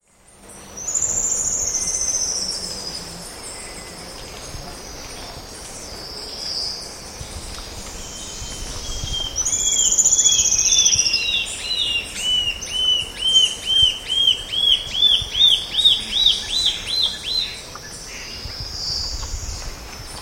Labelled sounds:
Grey Antwren (Myrmotherula menetriesii)
- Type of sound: song
- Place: La Escalera, Bolívar, Venezuela
- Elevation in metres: 1400
- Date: 2015-02-12 00:00